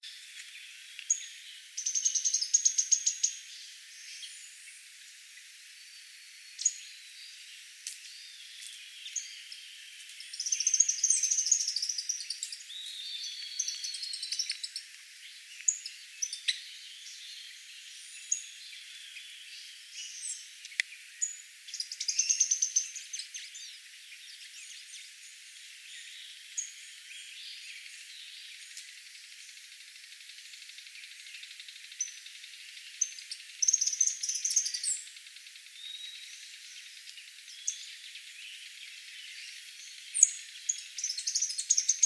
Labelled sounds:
Sharp-billed Treehunter (Heliobletus contaminatus)
- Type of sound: song
- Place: Itatiaia NP, Tres Picos trail, RJ, Brazil
- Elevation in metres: 1900
- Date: 2015-10-08 07:50